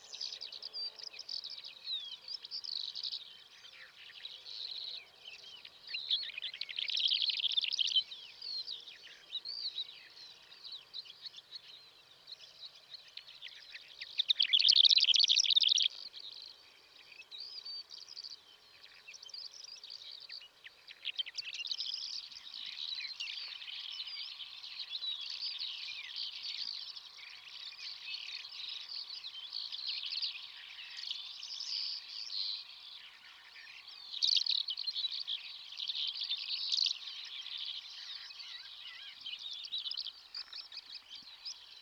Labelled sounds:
Mediterranean Short-toed Lark (Alaudala rufescens)